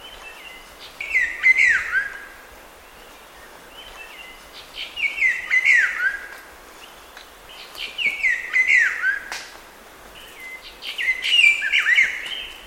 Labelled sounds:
Sulawesi Drongo (Dicrurus montanus)
- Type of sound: song
- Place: Lore Lindu National Park, Sulawesi, Indonesia
- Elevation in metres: 1900
- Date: 2014-09-10 10:00